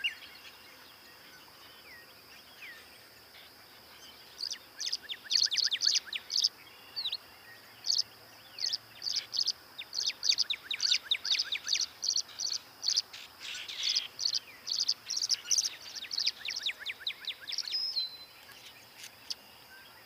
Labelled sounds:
Tree Swallow (Tachycineta bicolor)